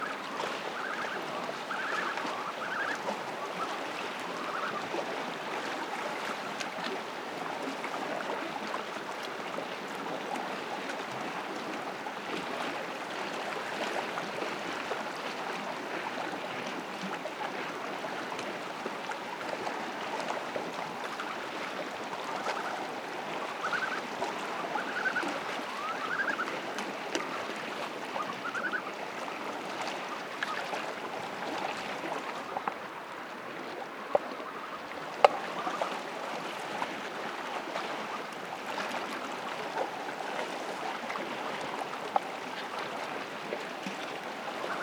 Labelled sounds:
Common Eider (Somateria mollissima)
- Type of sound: begging call, call
- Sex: female
- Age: juvenile
- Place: Jökulsárlón, Iceland
- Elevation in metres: 0
- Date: 2018-08-08 06:00